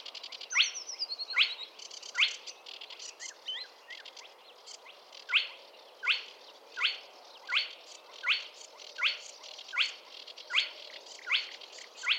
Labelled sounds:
Spotted Crake (Porzana porzana)